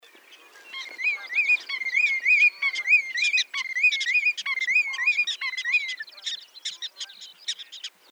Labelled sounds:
Willet (Tringa semipalmata)
- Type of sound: display flight
- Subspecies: inornata
- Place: Grasslands National Park of Canada (near Val Marie), Division No. 4, Saskatchewan, Canada
- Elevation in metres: 800
- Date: 2014-06-07 06:41